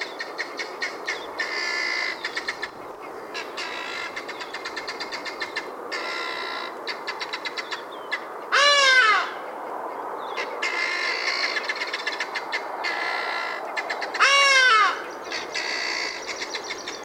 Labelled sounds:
Hadada Ibis (Bostrychia hagedash)
- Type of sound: call